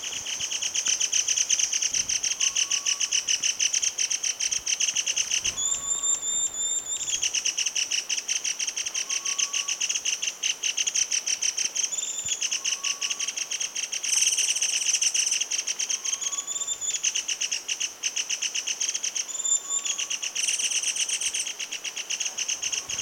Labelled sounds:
Beautiful Sibia (Heterophasia pulchella)
- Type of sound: call
- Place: Eaglenest WLS - Lama Camp, India
- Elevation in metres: 2400
- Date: 2017-03-02 17:00
- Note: Two pairs on forested slope above the camp